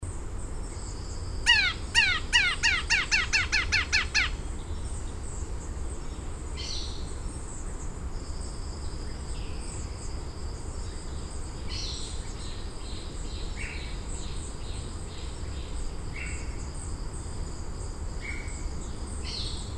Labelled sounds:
Grey-hooded Flycatcher (Mionectes rufiventris)
- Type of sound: song
- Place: Ubatuba, SP. Fazenda Angelim, Brazil
- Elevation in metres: 30
- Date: 2001-09-25 08:21
- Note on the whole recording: Humid forest - natural song of bird while preening perched on a horizontal twig, 60c above ground, 5-6m away from mic - it was joined by a second bird (wing beats audible) and did not vocalize again